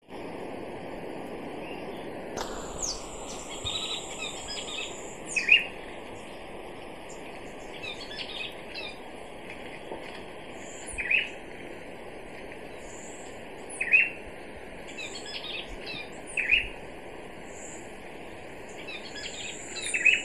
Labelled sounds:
Chestnut-breasted Chlorophonia (Chlorophonia pyrrhophrys)
- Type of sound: call
- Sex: male
- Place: Bellavista, Pichincha, Ecuador
- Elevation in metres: 2300
- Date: 2013-03-10 10:30
- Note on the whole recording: same as XC128214